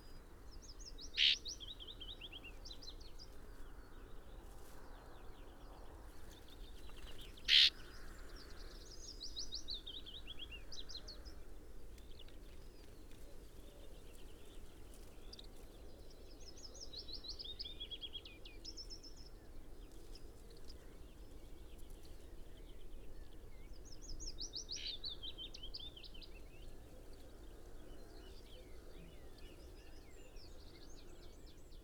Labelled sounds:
Common Whitethroat (Curruca communis)
- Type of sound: call